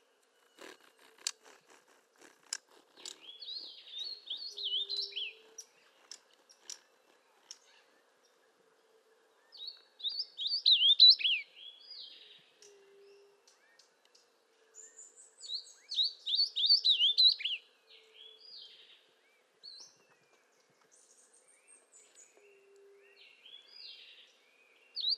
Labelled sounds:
Red-breasted Chat (Granatellus venustus)